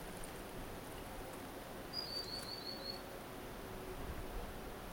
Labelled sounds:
Common Sandpiper (Actitis hypoleucos)
- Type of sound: flight call, nocturnal flight call, nfc
- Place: Rochefort, Charente-Maritime, Nouvelle-Aquitaine, France
- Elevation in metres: 0
- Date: 2019-05-15 03:00
- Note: Nocturnal Migration, NFC